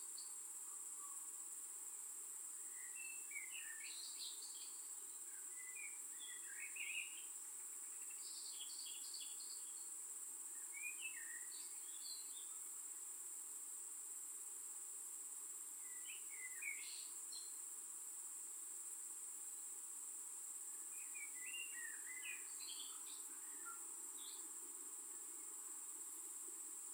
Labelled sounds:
Common Blackbird (Turdus merula)
- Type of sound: song